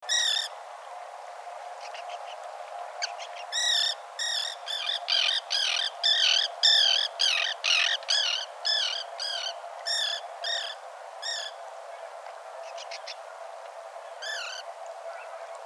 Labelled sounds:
Common Tern (Sterna hirundo)
- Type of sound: call
- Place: South Shields Pier, United Kingdom
- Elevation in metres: 2
- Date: 2009-08-08 14:02
- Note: Small group of adults and juvs on rocks